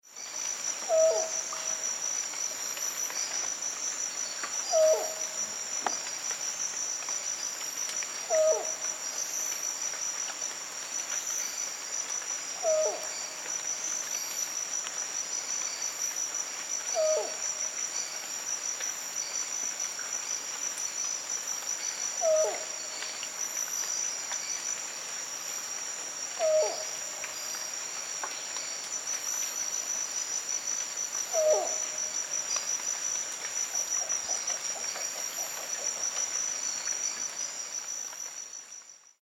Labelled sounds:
Zigzag Heron (Zebrilus undulatus)
- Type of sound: song
- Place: Mana, Acarouany river, French Guiana
- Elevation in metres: 5
- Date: 2009-01-04